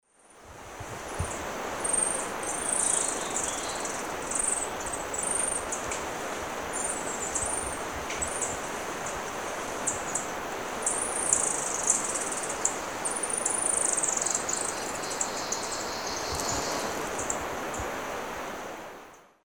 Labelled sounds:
Chestnut-breasted Coronet (Boissonneaua matthewsii)
- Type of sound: call
- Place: Napo: lower Cordillera de los Huacamayos, Ecuador
- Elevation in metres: 1350